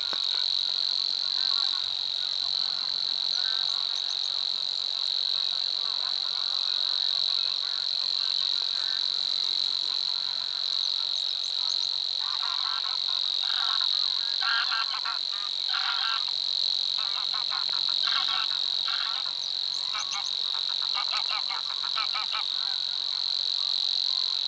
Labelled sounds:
Savi's Warbler (Locustella luscinioides)
- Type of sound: song
- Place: Dordrecht, Dordrecht, Zuid-Holland, Netherlands
- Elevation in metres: 0
- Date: 2017-04-08 09:00